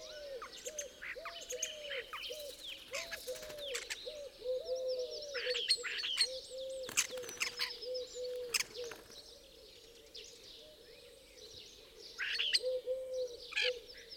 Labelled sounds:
Common Starling (Sturnus vulgaris)
- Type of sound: call